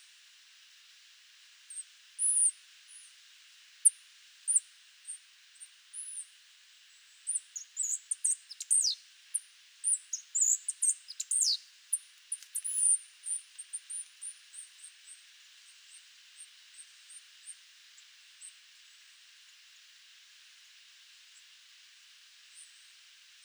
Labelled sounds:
Green-striped Brushfinch (Arremon virenticeps)
- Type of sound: song